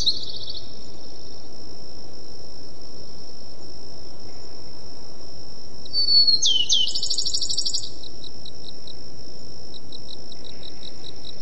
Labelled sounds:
Bachman's Sparrow (Peucaea aestivalis)
- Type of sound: song